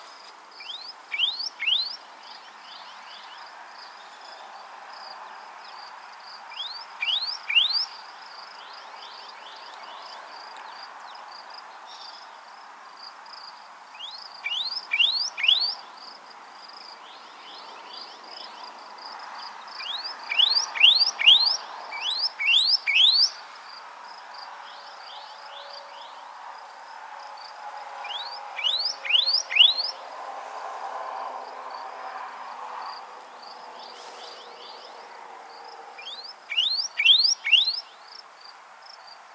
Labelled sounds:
Pyrrhuloxia (Cardinalis sinuatus)
- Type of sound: song
- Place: Pancho Villa State Park (near Columbus), Luna County, New Mexico, United States
- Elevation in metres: 1200
- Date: 2022-07-29 12:49